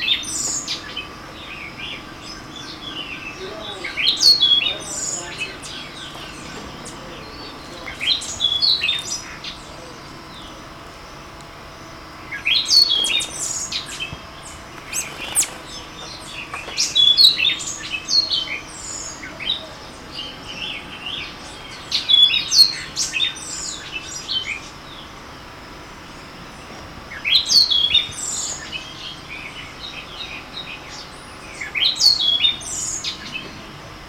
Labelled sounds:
Orange-billed Nightingale-Thrush (Catharus aurantiirostris)
- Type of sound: song